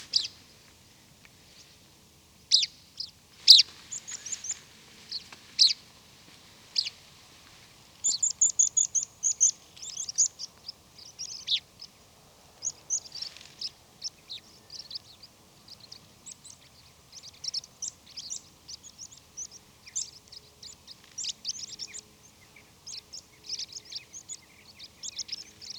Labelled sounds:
Richard's Pipit (Anthus richardi)
- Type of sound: call, flight call
- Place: Mas Chauvet / ISTRES, France
- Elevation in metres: 30
- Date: 2021-11-21 10:00